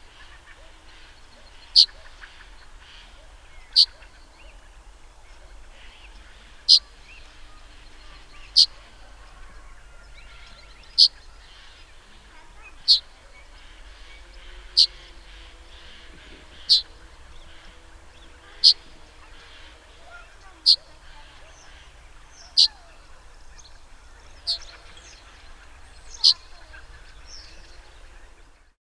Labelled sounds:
Yellowhammer (Emberiza citrinella)
- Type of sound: call